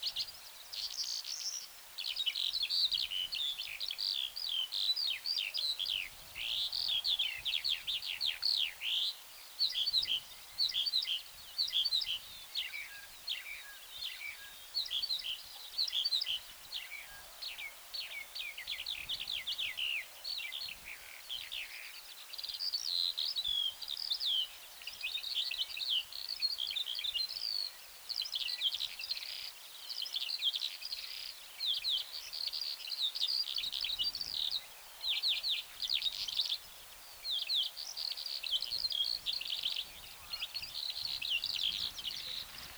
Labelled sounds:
Calandra Lark (Melanocorypha calandra)
- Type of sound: song